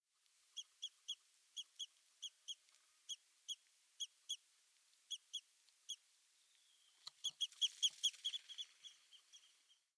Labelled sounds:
Parrot Crossbill (Loxia pytyopsittacus)
- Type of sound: call, flight call
- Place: Sør-Varanger, Finnmark, Norway
- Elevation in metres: 110
- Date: 2016-07-18 15:00